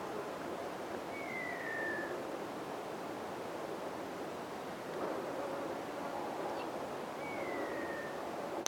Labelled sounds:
Montezuma Quail (Cyrtonyx montezumae)
- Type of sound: song
- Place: Hunter Canyon, Cochise County, Arizona, United States
- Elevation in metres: 1900
- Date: 2015-09-07 07:20
- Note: Recording edited for clarity and to remove noise and other bird noises